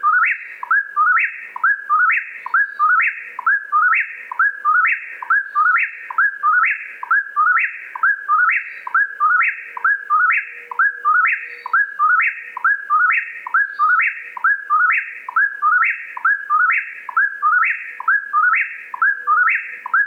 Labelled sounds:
Eastern Whip-poor-will (Antrostomus vociferus)
- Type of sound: song